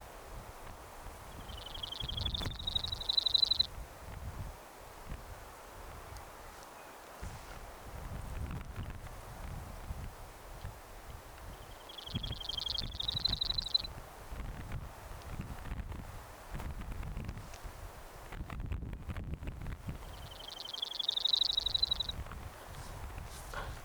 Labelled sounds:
Brewer's Sparrow (Spizella breweri)
- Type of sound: song
- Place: Manastash RIdge, Kittitas County, WA, United States
- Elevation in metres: 740
- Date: 2012-04-14 11:40